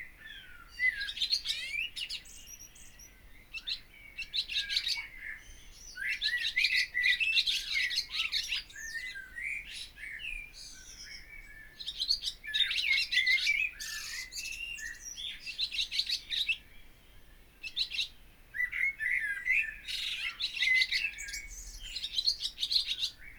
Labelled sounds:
Barn Swallow (Hirundo rustica)
- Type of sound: song